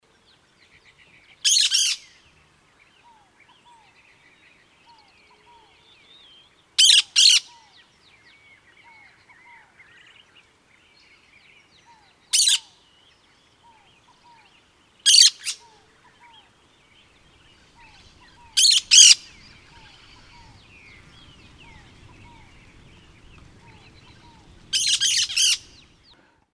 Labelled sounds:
Caatinga Parakeet (Eupsittula cactorum)
- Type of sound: call
- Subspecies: cactorum
- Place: Palmeiras, Chapada Diamantina, Bahia., Brazil
- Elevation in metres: 800
- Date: 2001-11-21 06:21
- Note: Valley of Rio Preto. Caatinga. Two birds perched in an emergent